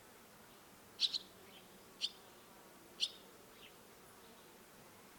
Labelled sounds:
Barn Swallow (Hirundo rustica)
- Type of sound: call
- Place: Gmina Krzemieniewo (near Bojanice), leszczyński, Wielkopolskie, Poland
- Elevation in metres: 100
- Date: 2022-08-13 14:09